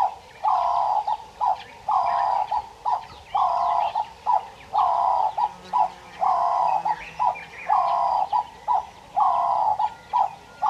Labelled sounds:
Ring-necked Dove (Streptopelia capicola)
- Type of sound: song